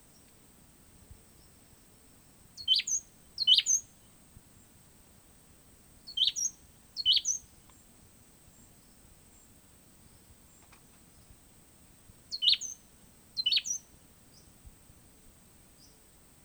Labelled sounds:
Bay Wren (Cantorchilus nigricapillus)
- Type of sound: song